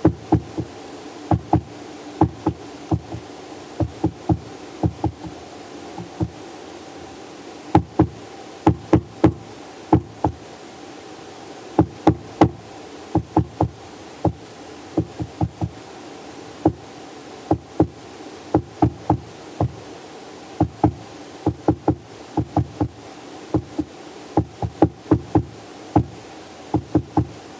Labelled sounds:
Black Woodpecker (Dryocopus martius)
- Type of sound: drumming